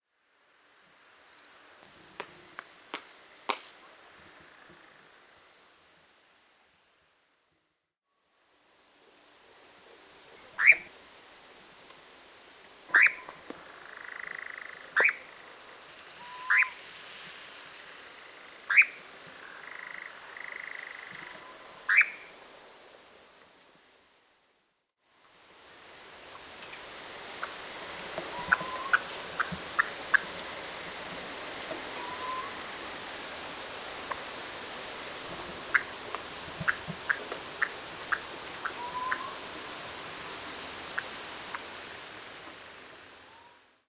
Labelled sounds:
European Nightjar (Caprimulgus europaeus)
- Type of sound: call, flight call
- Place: Avesa, Verona, Veneto, Italy
- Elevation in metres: 100
- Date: 2013-05-22 22:30